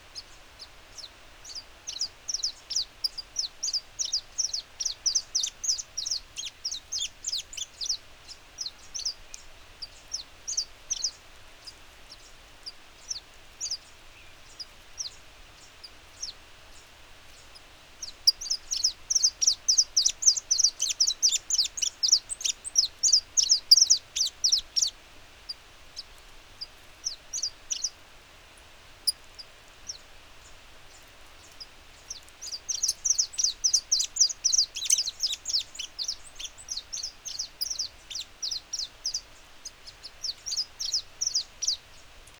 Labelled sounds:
Chestnut-bellied Flowerpiercer (Diglossa gloriosissima)
- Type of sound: song